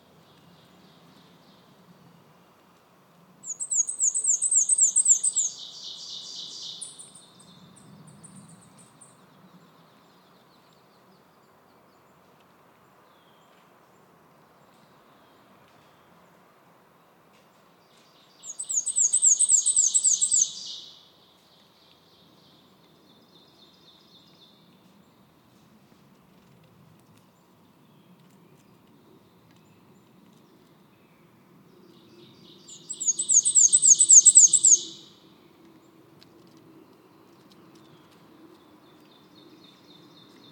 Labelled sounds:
Black-and-white Warbler (Mniotilta varia)
- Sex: male
- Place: Lancy Brook Wetlands Brookline / Mason, Hillsborough County, New Hampshire, United States
- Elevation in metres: 110
- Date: 2021-05-16 06:00